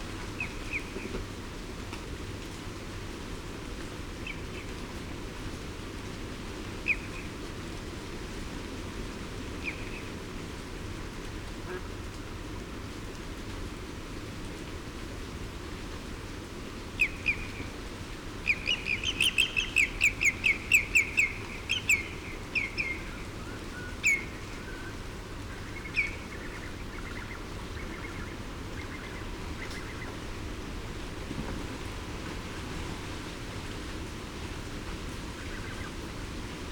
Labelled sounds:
Common Greenshank (Tringa nebularia)
- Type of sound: call